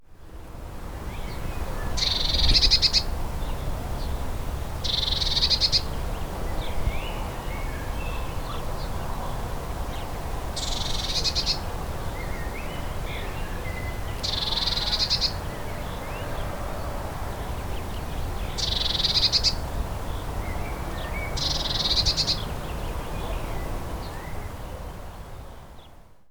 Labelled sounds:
Eurasian Blue Tit (Cyanistes caeruleus)
- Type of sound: alarm call
- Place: Polanica-Zdrój, kłodzki, Województwo dolnośląskie, Poland
- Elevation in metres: 380
- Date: 2019-05-04 12:30